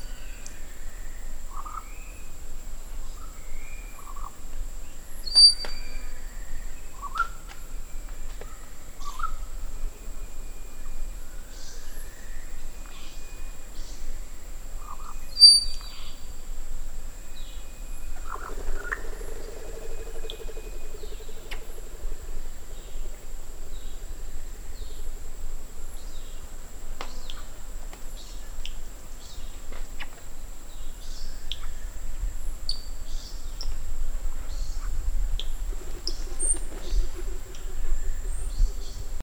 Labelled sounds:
Brown-winged Starling (Aplonis grandis)
- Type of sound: call